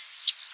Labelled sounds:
Myrtle Warbler (Setophaga coronata)
- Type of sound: call
- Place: Delaware City, New Castle County, Delaware, United States
- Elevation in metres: 0
- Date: 2016-10-29 08:24
- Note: A Myrtle Warbler calling in front of the ABA headquarters